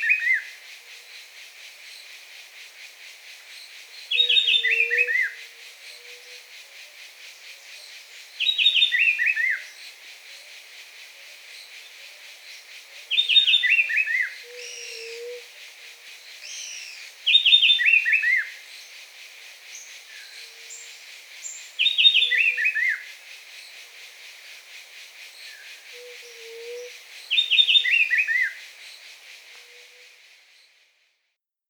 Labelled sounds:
White-breasted Wood Wren (Henicorhina leucosticta)
- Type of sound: song